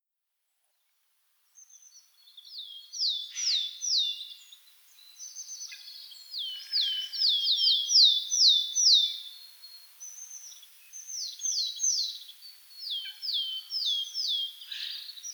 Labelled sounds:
Willow Tit (Poecile montanus)
- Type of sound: song
- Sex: female, male
- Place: Gemeentebosch, Vierhouten, Netherlands
- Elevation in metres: 50
- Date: 2020-04-08 06:58
- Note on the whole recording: Very likely the female sang too. There was no competition between them at all. one sang, then the other one, whilst foraging.. and very close to eachother in breeding season